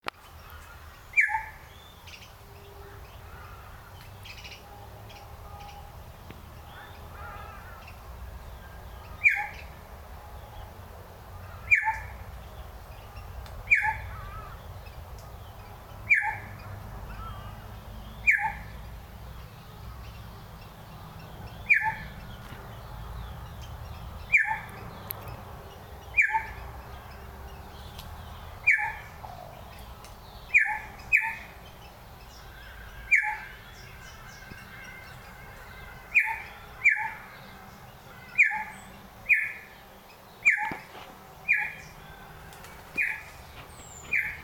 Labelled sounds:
Black-headed Oriole (Oriolus larvatus)
- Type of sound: call
- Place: Stormsrivier Village, Stormsriver, Eastern Cape, South Africa
- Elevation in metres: 240
- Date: 2018-04-19 07:00